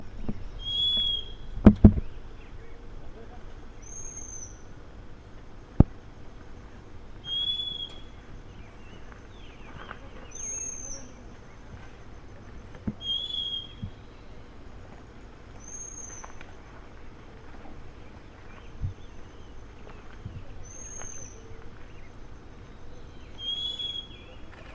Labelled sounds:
Plumbeous-backed Thrush (Turdus reevei)
- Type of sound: call, duet
- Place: Via Antigua a Linderos, Barrio Linderos. Towards Sendero El Limo. West of Vilcabamba, Loja, Ecuador
- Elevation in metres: 1500
- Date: 2020-02-04 17:13